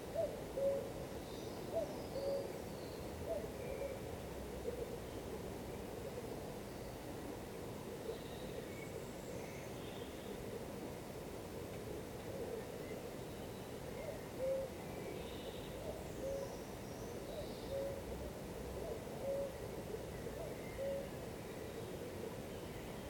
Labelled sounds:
Common Cuckoo (Cuculus canorus)